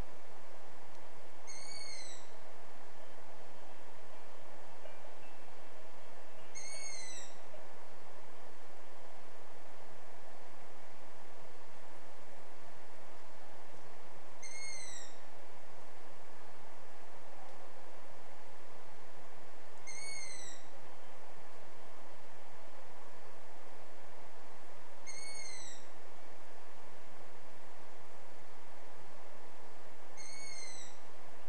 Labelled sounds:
Long-eared Owl (Asio otus)
- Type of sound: begging call